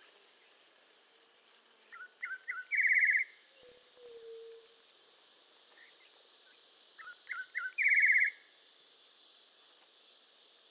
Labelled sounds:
Blue-grey Saltator (Saltator coerulescens)